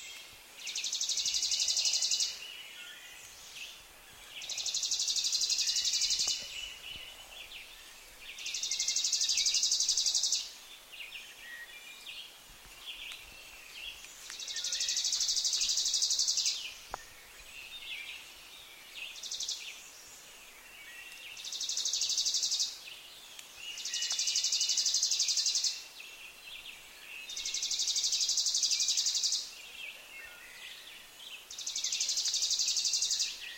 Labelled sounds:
Chipping Sparrow (Spizella passerina)
- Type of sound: dawn song?